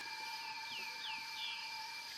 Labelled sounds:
Green-winged Saltator (Saltator similis)
- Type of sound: song
- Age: adult
- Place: Taquaral de Goiás, Taquaral de Goiás, Goiás, Brazil
- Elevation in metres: 750
- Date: 2023-10-01 5:51
- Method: in the hand